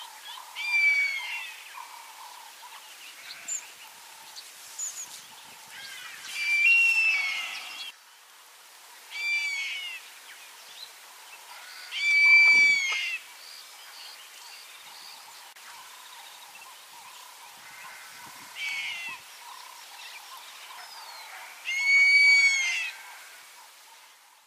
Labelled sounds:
Wahlberg's Eagle (Hieraaetus wahlbergi)
- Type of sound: call
- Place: Grahamstown, Western District, Eastern Cape, South Africa
- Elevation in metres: 500
- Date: 2018-09-29 07:30
- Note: Six single note calls merged into this sound clip by one bird sitting at the top of a very tall tree and calling for about 20 minutes. Have removed the long silent parts from this clip. Recorded early in the morning in early spring